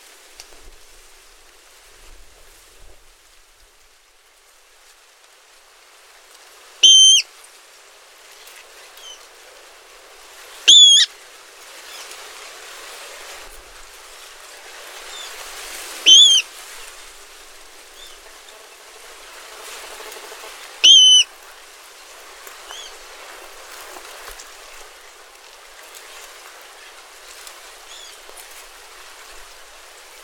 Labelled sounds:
Water Rail (Rallus aquaticus)
- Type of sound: call